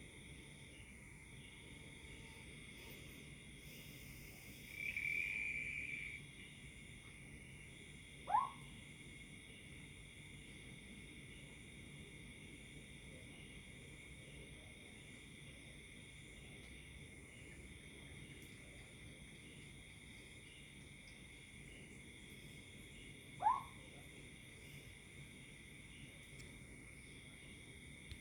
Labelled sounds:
Sunda Scops Owl (Otus lempiji)
- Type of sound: song